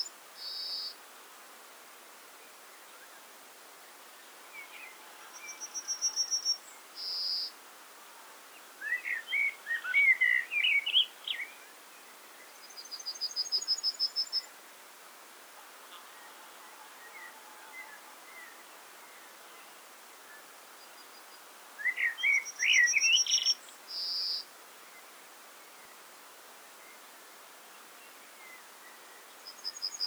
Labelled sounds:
Common Blackbird (Turdus merula)
- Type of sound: song